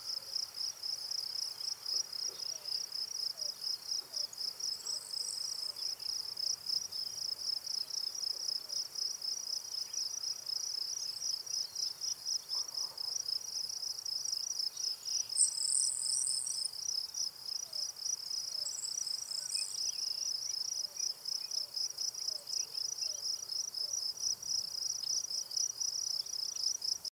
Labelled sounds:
Grasshopper Sparrow (Ammodramus savannarum)
- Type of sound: song